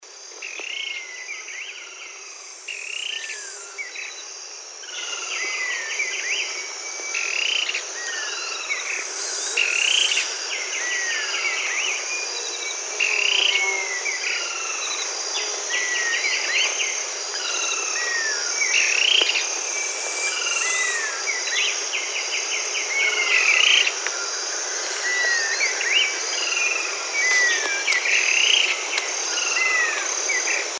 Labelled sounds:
Yellow Tyrannulet (Capsiempis flaveola)
- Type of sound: call
- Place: Ramal do Noca, Rio Branco, Acre, Brazil
- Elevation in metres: 200
- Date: 2015-07-16 05:53
- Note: Calls from dense bamboo thickets in disturbed terra firme. Filtered above 350 Hz